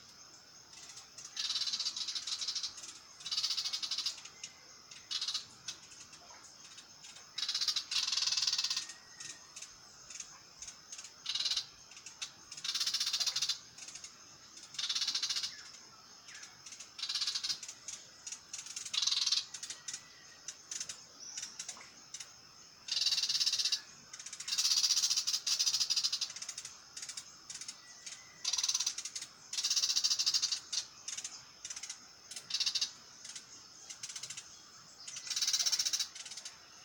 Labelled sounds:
Bay Wren (Cantorchilus nigricapillus)
- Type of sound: call
- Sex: female, male
- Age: adult, juvenile
- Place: El Valle de Antón, Coclé Province, Panama
- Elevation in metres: 600
- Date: 2021-12-13 06:55
- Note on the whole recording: Louder churrs are from the adults, quieter churrs are from a juvenile